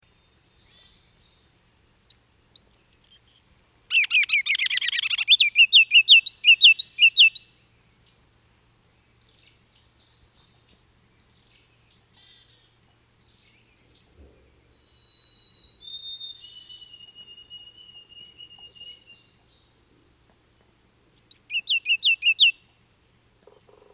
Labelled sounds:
Ruby-crowned Kinglet (Corthylio calendula)
- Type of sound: call, song
- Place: Chase Brook Bridge, North Maine Woods, Aroostook Co., Maine, United States
- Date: 2010-05-12 07:00